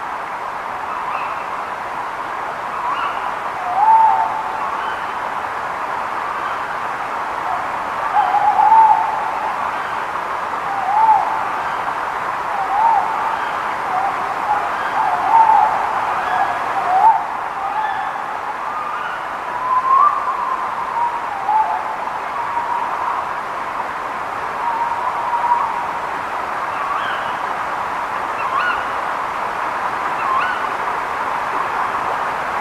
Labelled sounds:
Tawny Owl (Strix aluco)